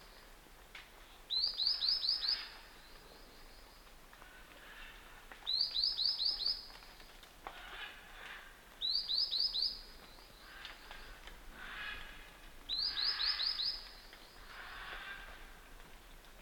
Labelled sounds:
White-lored Tyrannulet (Ornithion inerme)